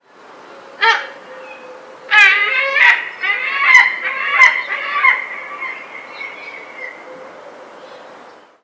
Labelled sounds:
Yellow-legged Gull (Larus michahellis)
- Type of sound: flight call
- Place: Montpellier, Hérault, Languedoc-Roussillon, France
- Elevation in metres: 50
- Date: 2019-03-10 07:00